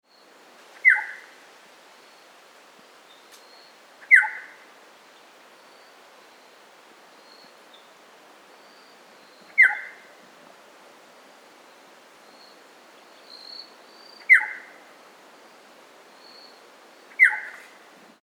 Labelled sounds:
Black-headed Oriole (Oriolus larvatus)
- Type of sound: song
- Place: Kasanka National Park, Zambia
- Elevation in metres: 1200
- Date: 2020-03-05